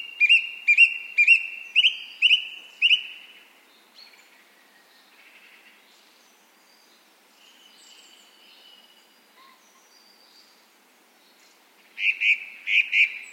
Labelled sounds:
Song Thrush (Turdus philomelos)
- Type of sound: song